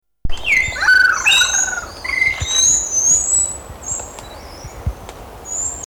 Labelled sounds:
Tongan Megapode (Megapodius pritchardii)
- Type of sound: duet, song
- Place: Hikutemotu, Niuafo'ou Island, Tonga
- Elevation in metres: 40
- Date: 2010-09-28